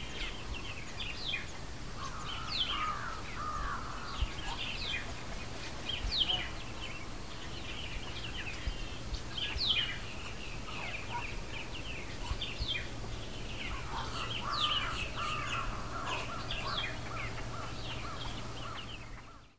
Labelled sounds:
White-eyed Vireo (Vireo griseus)